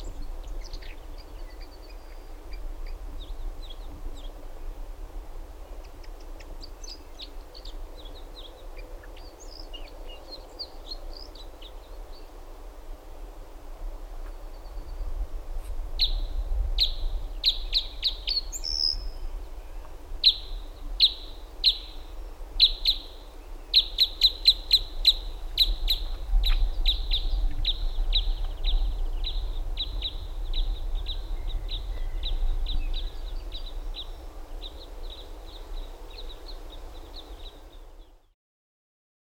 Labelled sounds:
Red Crossbill (Loxia curvirostra)